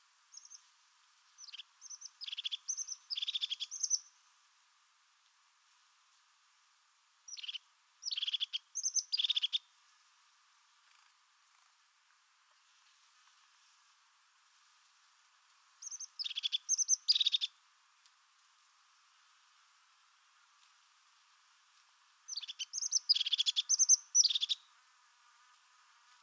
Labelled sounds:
European Crested Tit (Lophophanes cristatus)
- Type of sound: song
- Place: Martigues, Bouches-du-Rhône, Provence-Alpes-Côte d'Azur, France
- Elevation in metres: 40
- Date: 2020-02-23 14:00